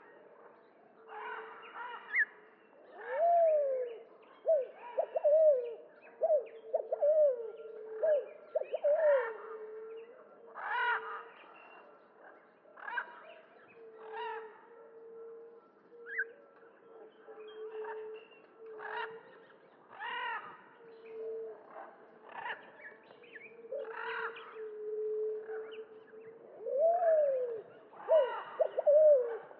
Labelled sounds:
Red-billed Pigeon (Patagioenas flavirostris)
- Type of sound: song